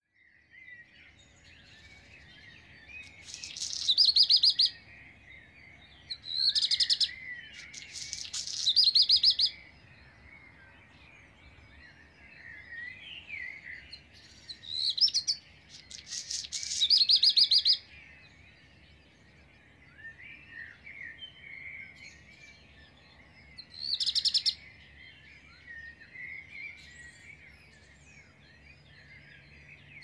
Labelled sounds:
Black Redstart (Phoenicurus ochruros)
- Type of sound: song
- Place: Hochdorf / Enz, Baden-Württemberg, Germany
- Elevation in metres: 360
- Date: 2017-05-06 05:15
- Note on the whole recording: Perched on rooftop. Village. Probably same bird as XC 367098